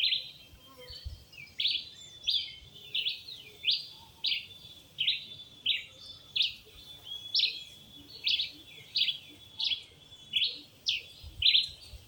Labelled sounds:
Yellow-green Vireo (Vireo flavoviridis)
- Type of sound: song